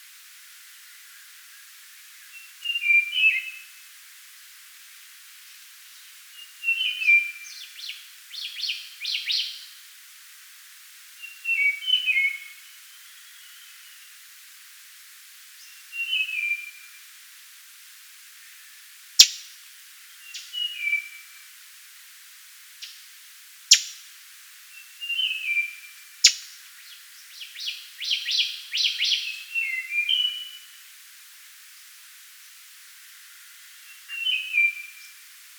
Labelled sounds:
Olive-flanked Ground Robin (Cossypha anomala)
- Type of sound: song